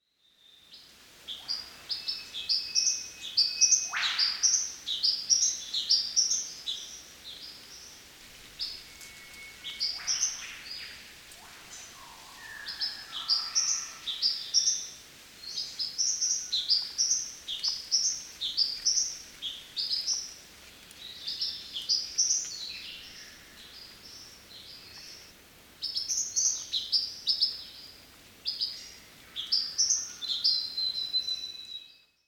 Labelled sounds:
Brown Gerygone (Gerygone mouki)
- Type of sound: song
- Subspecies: richmondi
- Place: Border Ranges National Park (near Border Ranges), New South Wales, Australia
- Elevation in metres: 800
- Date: 2013-07-16 09:00